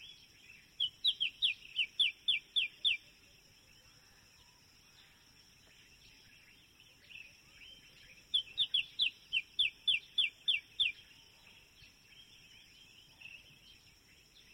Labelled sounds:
Splendid Sunbird (Cinnyris coccinigastrus)
- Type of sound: song
- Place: Lower Hill, University of Ghana, Legon, Ghana
- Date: 1974-10-27